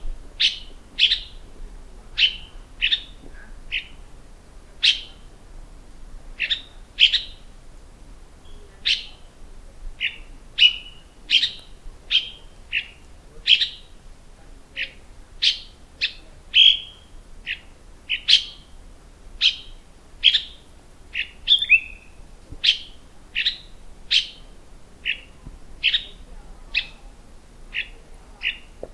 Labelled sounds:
Ashy Bulbul (Hemixos flavala)
- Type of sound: subsong
- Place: Hin Tang (near Tambon Hin Tung), Amphoe Mueang Nakhon Nayok, Chang Wat Nakhon Nayok, Thailand
- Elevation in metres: 1200
- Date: 2023-10-18 10:00